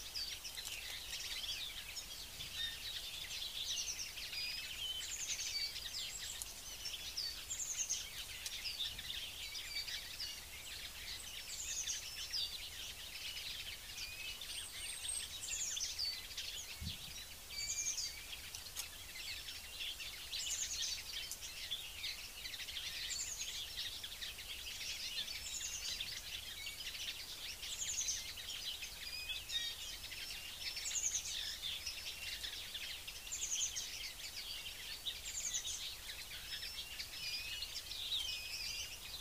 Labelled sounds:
Common Linnet (Linaria cannabina)